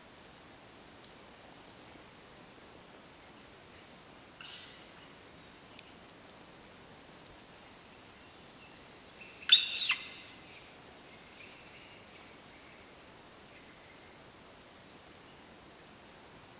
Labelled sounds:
Black Woodpecker (Dryocopus martius)